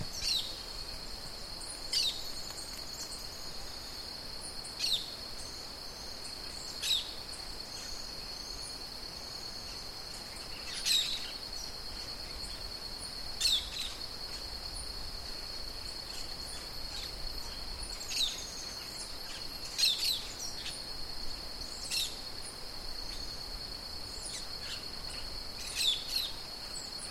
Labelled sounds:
Plain Parakeet (Brotogeris tirica)
- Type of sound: call
- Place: Rio Bonito de Baixo - Nova Friburgo - RJ, Brazil
- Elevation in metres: 850
- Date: 2017-02-06 07:00